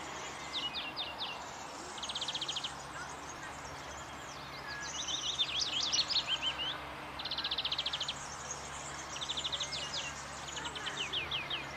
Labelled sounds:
Willow Warbler (Phylloscopus trochilus)
- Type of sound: subsong